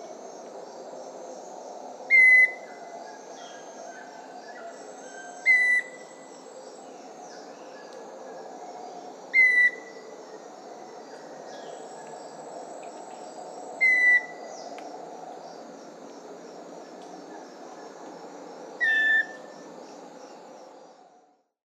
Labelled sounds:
Southern Nightingale-Wren (Microcerculus marginatus)
- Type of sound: song